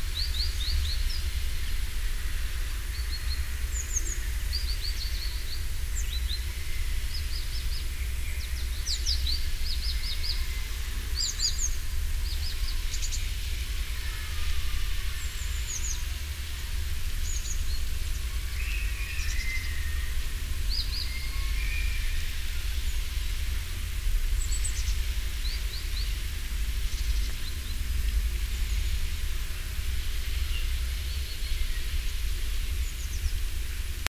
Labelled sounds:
Great Tit (Parus major)
- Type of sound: call